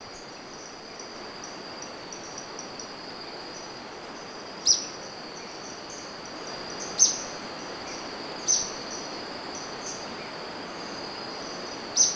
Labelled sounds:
Ornate Flycatcher (Myiotriccus ornatus)
- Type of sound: song
- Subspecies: stellatus
- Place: Reserva Natural río Ñambí, Vereda el Barro, Altaquer, Barbacoas, Nariño., Colombia
- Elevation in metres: 1100
- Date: 2014-01-31 18:20
- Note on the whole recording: Two birds in open understory. Distance: 10 m to mic. ID accurancy: 100%. Habitat: Understory of Low montane rain forest. Code: NAMBI _1601. TASCAM DR 100 MKII with Sennheiser ME 66